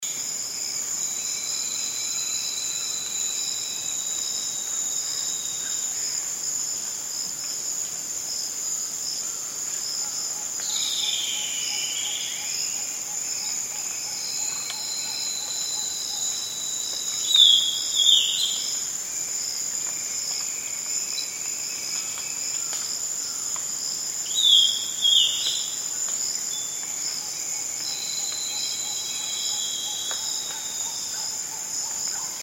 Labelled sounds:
Rufous-necked Puffbird (Malacoptila rufa)
- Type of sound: song
- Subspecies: brunnescens
- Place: Paragominas, State of Pará, Brazil
- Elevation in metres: 80
- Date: 2021-04-03 06:00
- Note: Recording made by Audiomoth